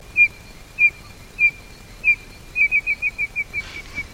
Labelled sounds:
Spotted Nothura (Nothura maculosa)
- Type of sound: song
- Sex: female
- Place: Varjão, Goiás, Brazil
- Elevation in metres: 600
- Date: 2013-11-09 20:30
- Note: Noite com lua clara - Fêmea em resposta ao canto do macho - Área de pastagem degradada com vários bovinos. Próximo ao Ribeirão Salobra - Varjão, Goiás